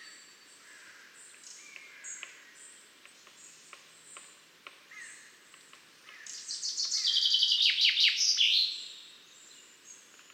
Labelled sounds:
Common Chaffinch (Fringilla coelebs)
- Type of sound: song